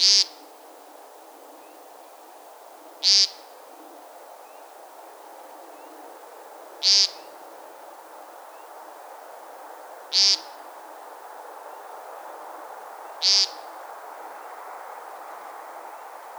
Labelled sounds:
American Woodcock (Scolopax minor)
- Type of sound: call